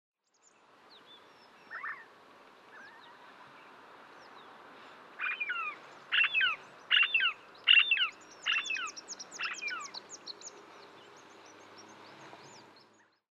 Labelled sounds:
Snow Partridge (Lerwa lerwa)
- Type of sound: call
- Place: Sela pass area, Arrunachal Pradesh, India
- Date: 2018-04-04 09:00